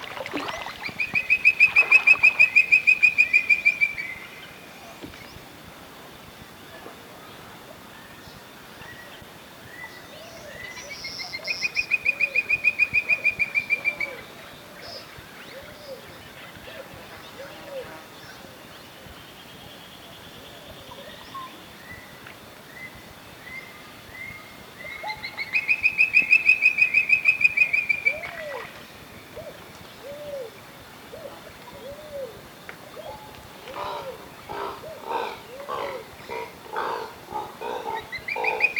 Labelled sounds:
Point-tailed Palmcreeper (Berlepschia rikeri)
- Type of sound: song
- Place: Lago Sandoval, Madre de Dios, Peru
- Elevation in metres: 150